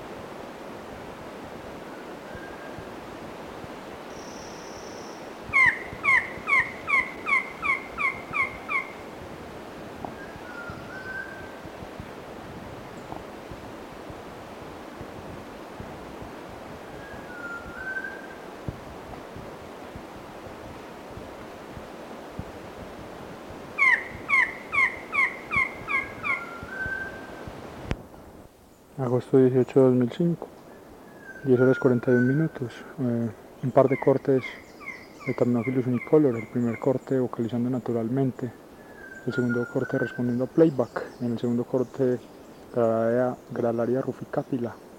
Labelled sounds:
Uniform Antshrike (Thamnophilus unicolor)
- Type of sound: song